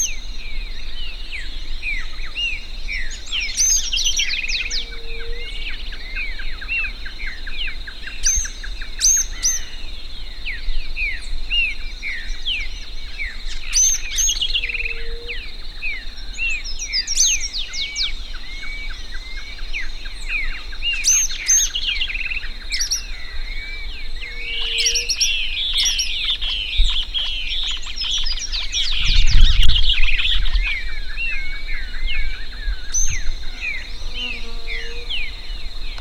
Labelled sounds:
House Wren (Troglodytes aedon)
- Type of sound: song